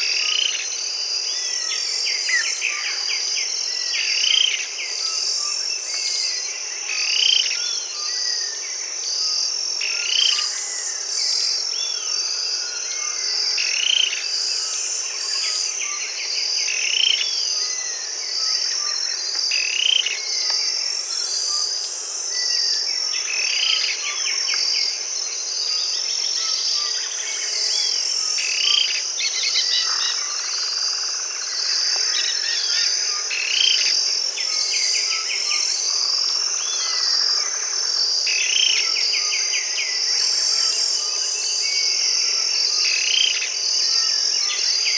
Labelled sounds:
Yellow Tyrannulet (Capsiempis flaveola)
- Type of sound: call